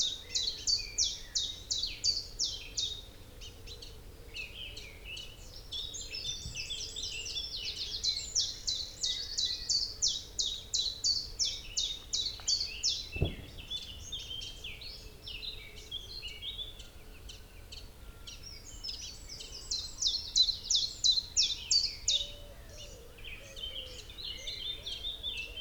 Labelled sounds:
Common Chiffchaff (Phylloscopus collybita)
- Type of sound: song